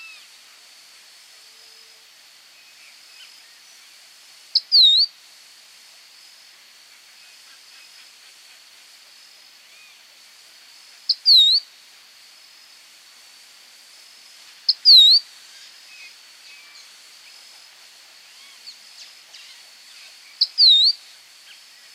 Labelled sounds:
Spot-tailed Nightjar (Hydropsalis maculicaudus)
- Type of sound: song